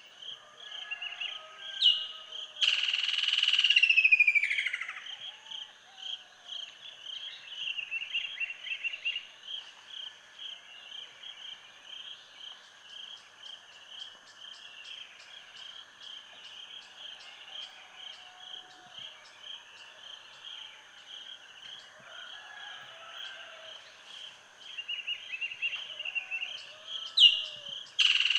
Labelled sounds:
Woodland Kingfisher (Halcyon senegalensis)
- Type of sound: song